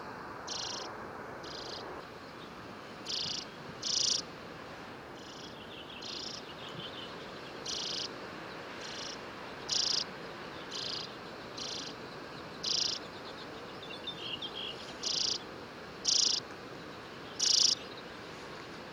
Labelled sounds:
Common Redpoll (Acanthis flammea)